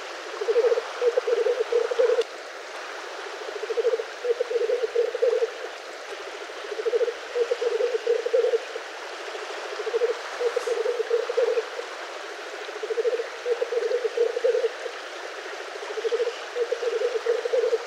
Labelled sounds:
Black Grouse (Lyrurus tetrix)
- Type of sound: song